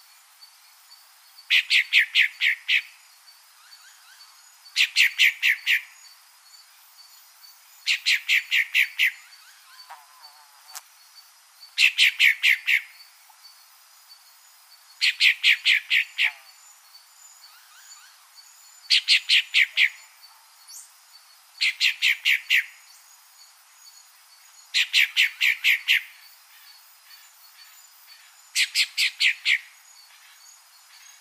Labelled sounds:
Pale-breasted Thrush (Turdus leucomelas)
- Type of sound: call